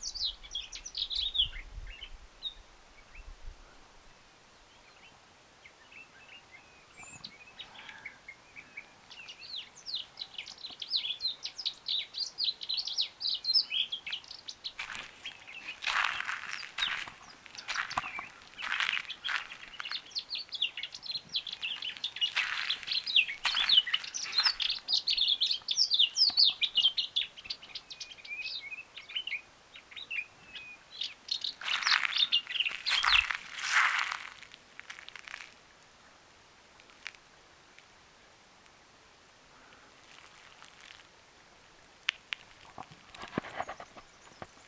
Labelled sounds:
Orange River White-eye (Zosterops pallidus)